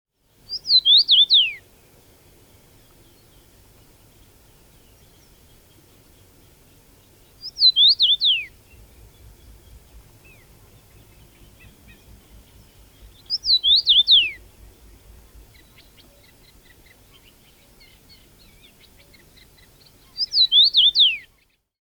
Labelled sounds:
Common Rosefinch (Carpodacus erythrinus)
- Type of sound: song
- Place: Nordstrand, Skagen, Frederikshavn Municipality, North Denmark Region, Denmark
- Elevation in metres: 0
- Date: 2004-06-04 08:30
- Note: A few pairs still breed on this outpost of its range